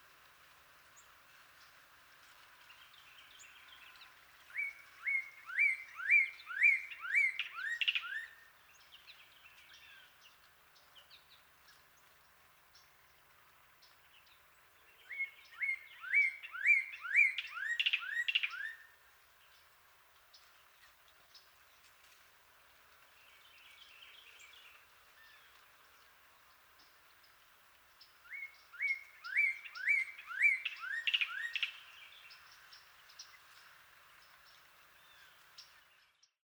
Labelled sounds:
Northern Cardinal (Cardinalis cardinalis)
- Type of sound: song